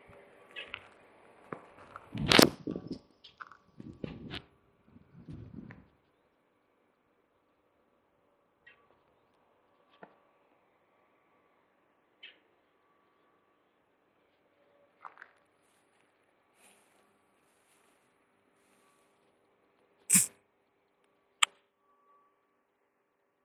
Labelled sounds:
Indian Roller (Coracias benghalensis)
- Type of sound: call